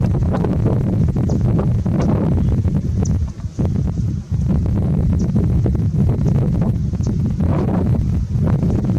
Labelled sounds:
American Yellow Warbler (Setophaga aestiva)
- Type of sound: call
- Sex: male
- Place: Argyll and Bute Council, Scotland, United Kingdom
- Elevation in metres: 10
- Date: 2023-10-03 12:00